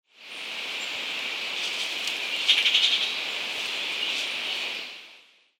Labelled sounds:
Olivaceous Piha (Snowornis cryptolophus)
- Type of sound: rattle
- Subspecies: mindoensis
- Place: Paz de las Aves, Pichincha, Ecuador
- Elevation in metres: 1800
- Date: 2008-07-15 07:15
- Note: Soft rattle call given in flight. Recording filtered to mitigate stream noise